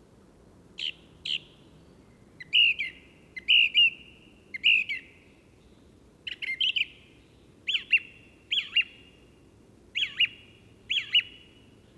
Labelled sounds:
Song Thrush (Turdus philomelos)
- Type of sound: song